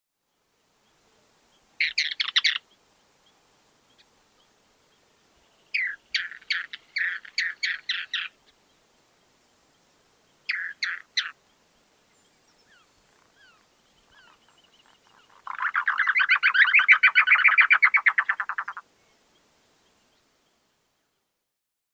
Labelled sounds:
Chotoy Spinetail (Schoeniophylax phryganophilus)
- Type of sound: call, song
- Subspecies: phryganophilus
- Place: Estancia El Potrero, Gualeguaychu, Entre Rios, Argentina